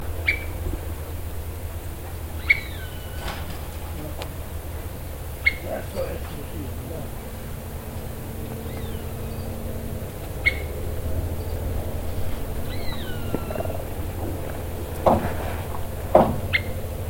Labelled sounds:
Brown-crested Flycatcher (Myiarchus tyrannulus)
- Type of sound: call
- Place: Panga Research Station, Minas Gerais, Brazil
- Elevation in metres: 700
- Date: 2011-05-17 09:30
- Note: near open clearing